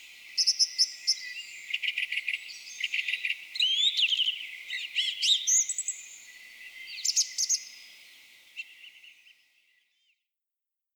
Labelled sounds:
Song Thrush (Turdus philomelos)
- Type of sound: song